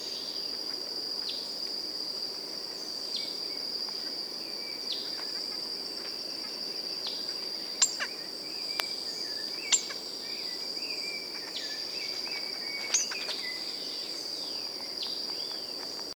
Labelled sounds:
Robust Woodpecker (Campephilus robustus)
- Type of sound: call